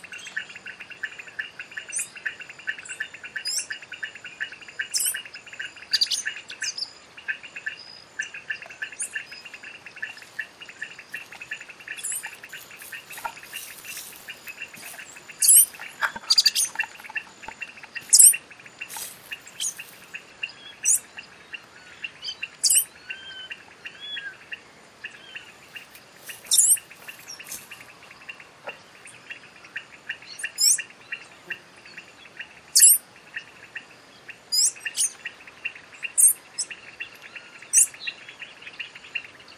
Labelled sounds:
Swallow Tanager (Tersina viridis)
- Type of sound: song